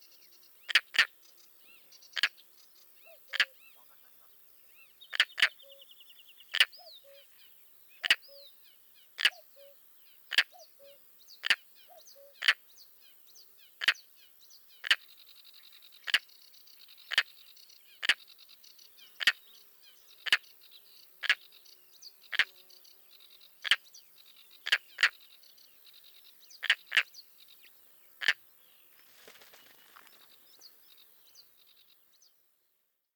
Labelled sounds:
European Roller (Coracias garrulus)
- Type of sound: call